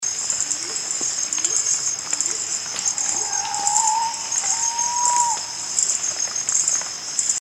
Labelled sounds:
Philippine Pitta (Erythropitta erythrogaster)
- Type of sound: song
- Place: Varirata National Park, National Capital District, Papua New Guinea
- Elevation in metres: 750
- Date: 2006-12-30 06:05
- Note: Ref.: NK (B 80)